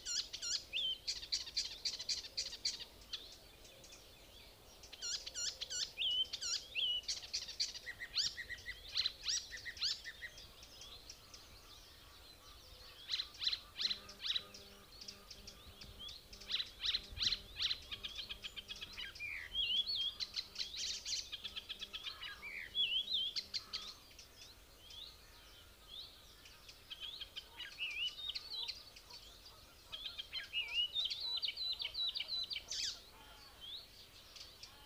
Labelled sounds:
Icterine Warbler (Hippolais icterina)
- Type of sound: song